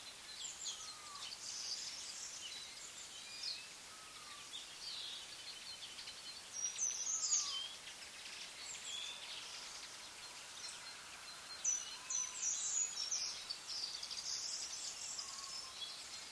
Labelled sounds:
Short-toed Treecreeper (Certhia brachydactyla)